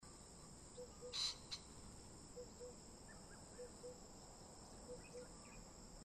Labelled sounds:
Common Pheasant (Phasianus colchicus)
- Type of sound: song
- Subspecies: formosanus
- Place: Daduhua, Ruisui Township, Hualien County, Taiwan
- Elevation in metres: 170
- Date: 2012-03-29 17:35